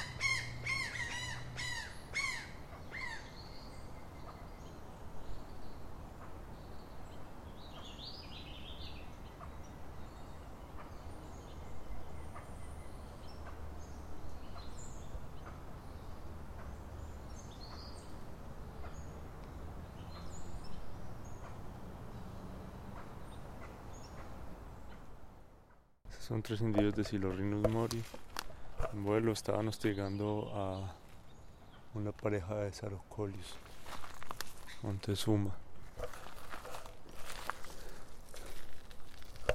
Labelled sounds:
Brown Jay (Psilorhinus morio)
- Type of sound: call